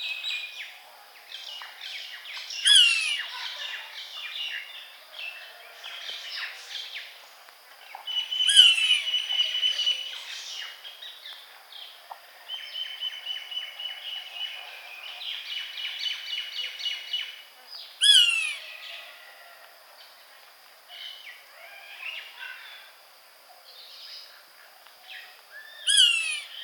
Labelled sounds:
Lesser Yellownape (Picus chlorolophus)
- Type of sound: call